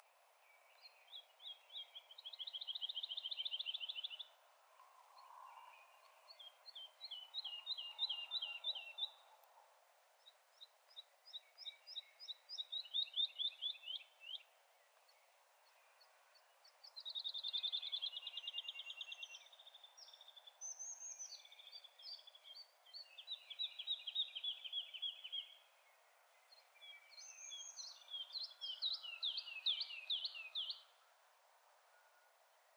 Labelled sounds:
Woodlark (Lullula arborea)
- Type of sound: song
- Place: Dahme-Spreewald (near Heidesee), Brandenburg, Germany
- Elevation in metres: 40
- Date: 2020-03-19 05:27